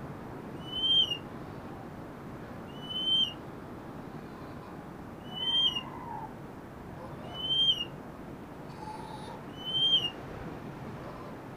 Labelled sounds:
Black-bellied Storm Petrel (Fregetta tropica)
- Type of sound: song